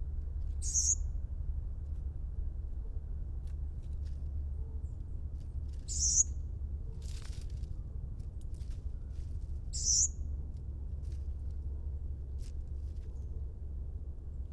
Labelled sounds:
Golden-browed Warbler (Basileuterus belli)
- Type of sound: call